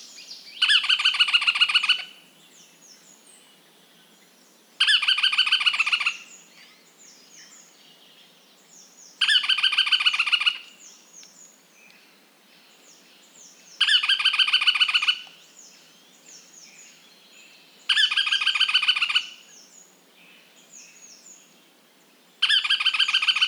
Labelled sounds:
White-eyed Foliage-gleaner (Automolus leucophthalmus)
- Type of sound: song